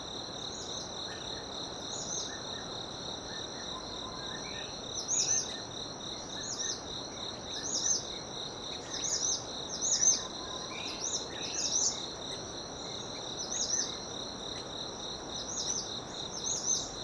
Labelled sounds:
Grey-chinned Minivet (Pericrocotus solaris)
- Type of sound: flight call
- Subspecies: griseogularis
- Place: Taiwan, Hualien County, Taiwan Province
- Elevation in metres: 300
- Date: 2011-06-01 05:34